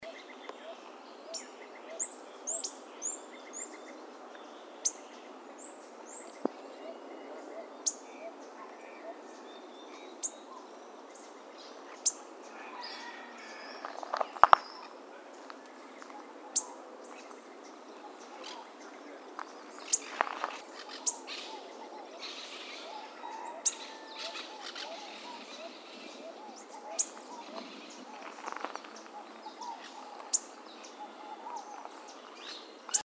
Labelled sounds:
Grey Pileated Finch (Coryphospingus pileatus)
- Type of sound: call
- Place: Agua Blanca, about 10 km NE, Portuguesa, Venezuela
- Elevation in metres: 220
- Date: 2008-01-24 09:00